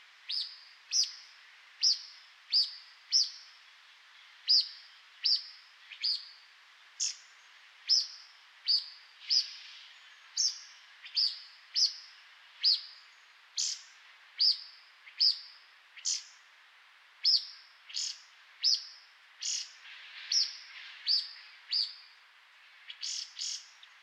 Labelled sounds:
White-browed Laughingthrush (Pterorhinus sannio)
- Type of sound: call